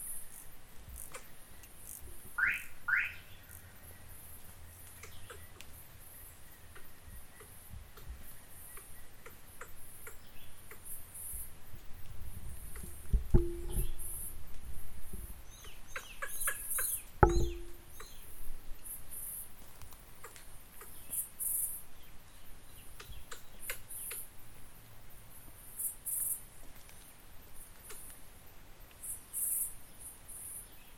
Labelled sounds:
Andean Motmot (Momotus aequatorialis)